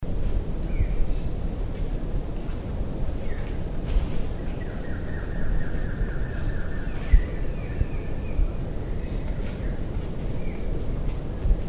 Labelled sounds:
Scarlet-rumped Cacique (Cacicus microrhynchus)
- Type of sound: song
- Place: Bahía Solano, Choco, Colombia
- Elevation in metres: 20
- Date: 2012-11-08 06:30